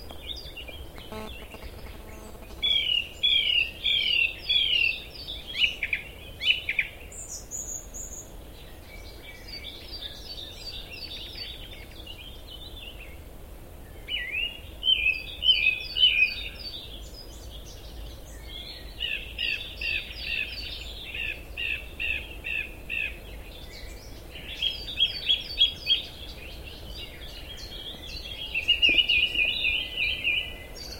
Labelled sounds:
Song Thrush (Turdus philomelos)
- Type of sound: song